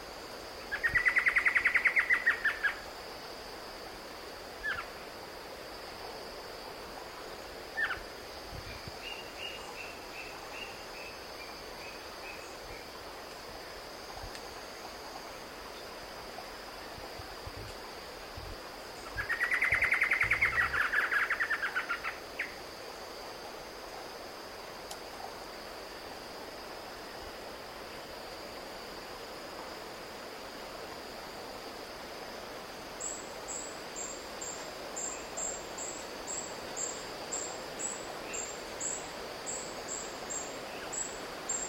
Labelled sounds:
Large-billed Antwren (Herpsilochmus longirostris)
- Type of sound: song